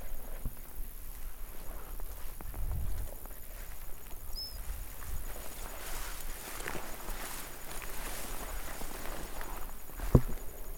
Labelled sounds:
Ibera Seedeater (Sporophila digiacomoi)
- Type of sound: song